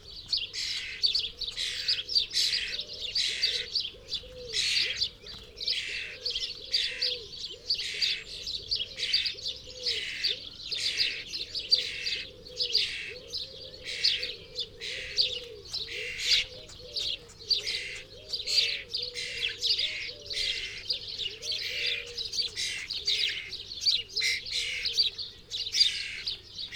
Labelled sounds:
Common Starling (Sturnus vulgaris)